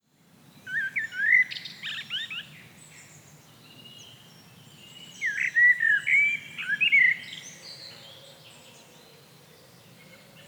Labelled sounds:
Common Blackbird (Turdus merula)
- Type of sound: song
- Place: Lisle-sur-Tarn, Tarn, Occitanie, France
- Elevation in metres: 260
- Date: 2017-05-13 20:45